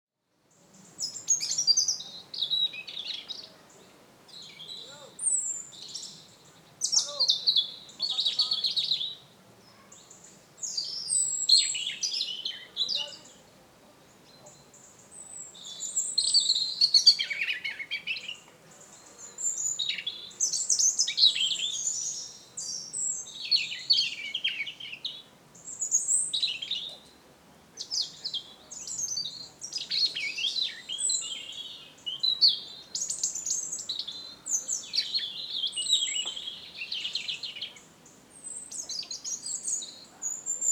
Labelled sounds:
European Robin (Erithacus rubecula)
- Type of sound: song
- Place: L'âne qui vole (near Cordes-sur-Ciel), Tarn, Occitanie, France
- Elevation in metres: 180
- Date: 2022-09-24 18:35
- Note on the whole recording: High-pass filtered. ls-12 + stereo clippy em272